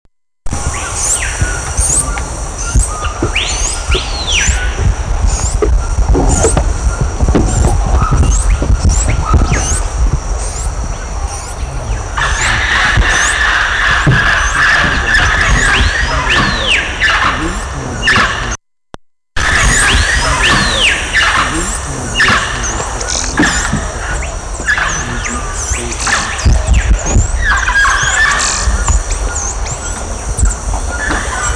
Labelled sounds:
Yellow-shouldered Grosbeak (Parkerthraustes humeralis)
- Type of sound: response to playback
- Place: Manu Wildlife Centre, Madre de Dios, Peru
- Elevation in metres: 320
- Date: 2008-06-15 16:30
- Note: Calls from three birds (possibly parents plus young?) in response to playback from the canopy tower at MWC